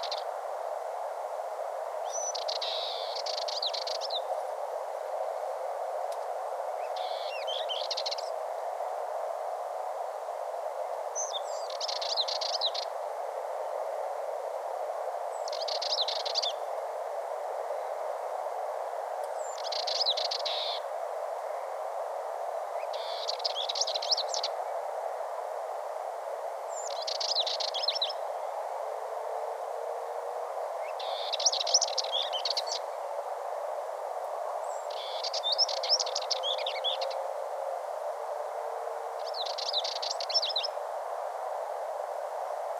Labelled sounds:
Dartford Warbler (Curruca undata)
- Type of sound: song